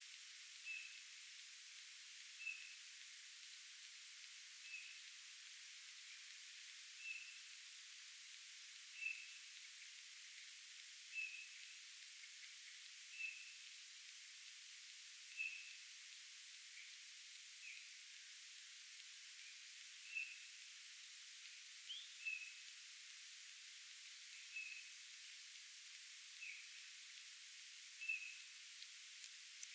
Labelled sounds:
Eurasian Bullfinch (Pyrrhula pyrrhula)
- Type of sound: call
- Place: Stadtwald Augsburg, WEST OF LANGES GERÄUMT, Germany
- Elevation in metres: 500
- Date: 2015-08-02 07:00